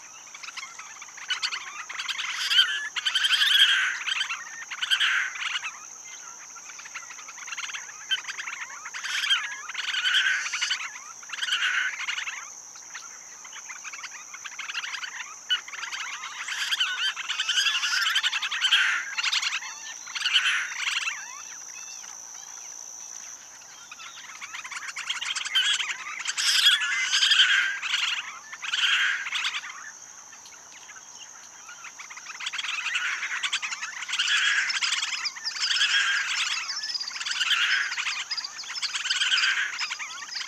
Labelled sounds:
Black Crake (Zapornia flavirostra)
- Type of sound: song